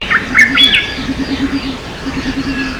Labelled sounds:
African Olive Pigeon (Columba arquatrix)
- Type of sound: song
- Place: Chervemba-area_unspecified_meters, Ndundulu Forest, Udzungwa Mts, Tanzania
- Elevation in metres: 2130
- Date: 1991-09-06 06:45
- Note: First the call of the yellow-throated greenbul in the background and the rest of the short recording is a faint but medium fast "Oooh-Ooooh" song of the african olive-pigeon